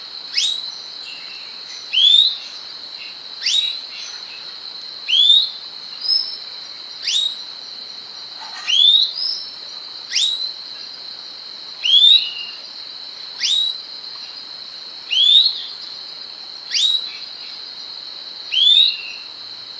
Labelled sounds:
Ochre-cheeked Spinetail (Synallaxis scutata)
- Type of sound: call
- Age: adult
- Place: Brasília, Distrito Federal, Brazil
- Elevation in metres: 1000
- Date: 2020-12-17 6:45